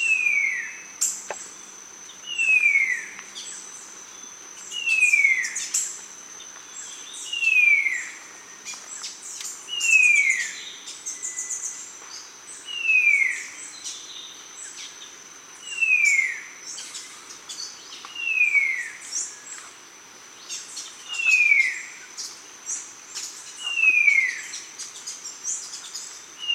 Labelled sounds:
Slaty-capped Shrike-Vireo (Vireolanius leucotis)
- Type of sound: song